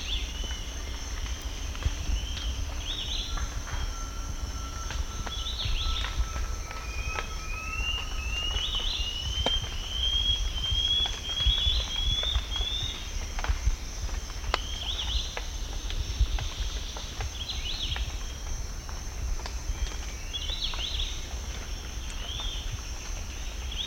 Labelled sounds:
Common Scale-backed Antbird (Willisornis poecilinotus)
- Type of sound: song